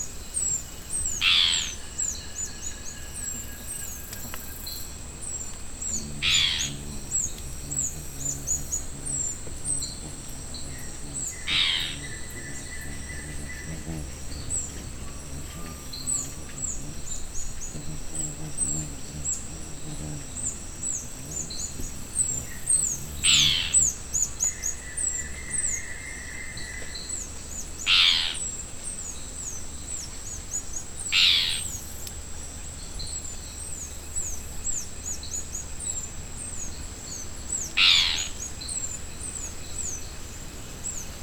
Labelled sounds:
Riparian Antbird (Cercomacroides fuscicauda)
- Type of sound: call
- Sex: female
- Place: CICRA, PE, Peru
- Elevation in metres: 350
- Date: 2007-06-11 10:15
- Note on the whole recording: After mate mist-netted using playback. Habitat: Bamboo/Carizzo. Weather: Warm, cloudy. Perch height: 1m. Distance to observer: 3m. Id-ed by: Voice+sight. Sex of main vocalizer: F. Number vocalizing: 1